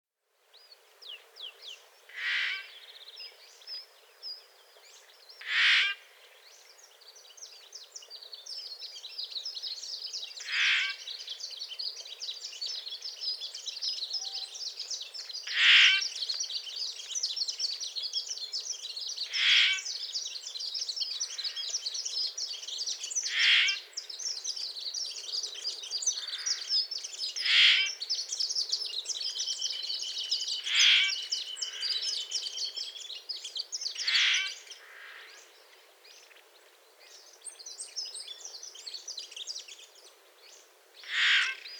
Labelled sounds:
White-collared Jay (Cyanolyca viridicyanus)
- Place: Santa Barbara, Sector San Martin, PN Yanachaga-Chemillen, Pasco, Peru
- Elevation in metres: 3450
- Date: 2010-08-21 6:09
- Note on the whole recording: not seen. Recorded on a CORBIDI expedition